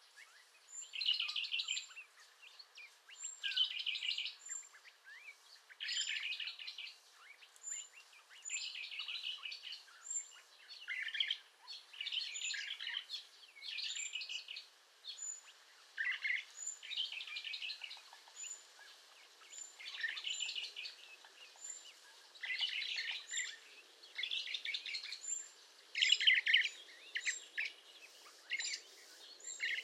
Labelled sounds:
Crissal Thrasher (Toxostoma crissale)
- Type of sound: call